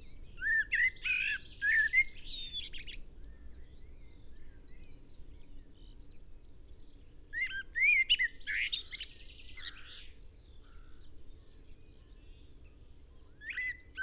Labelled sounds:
Common Blackbird (Turdus merula)
- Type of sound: song